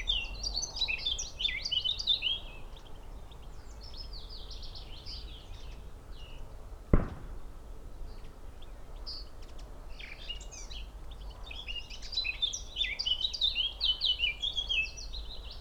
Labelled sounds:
Eurasian Blackcap (Sylvia atricapilla)
- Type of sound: song